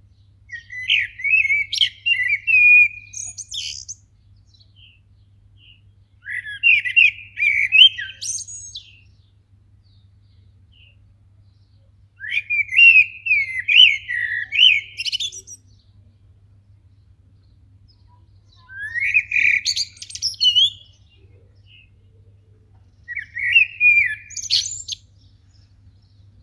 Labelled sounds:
Common Blackbird (Turdus merula)
- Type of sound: song